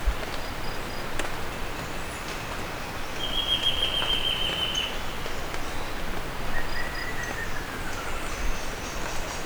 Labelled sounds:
Zeledon's Antbird (Percnostola zeledoni)
- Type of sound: song
- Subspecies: berlepschi
- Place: Distrito Metropolitano de Quito, Pichincha, Parroquia Nanegalito, Nueva Granada, Hacienda Los Yumbos, Ecuador
- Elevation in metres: 1600
- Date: 2024-01-06 06:41